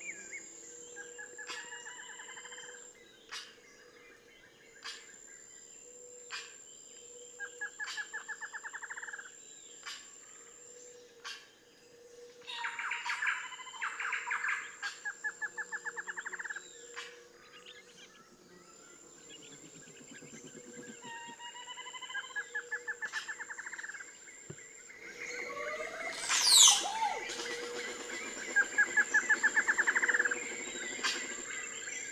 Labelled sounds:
Crested Oropendola (Psarocolius decumanus)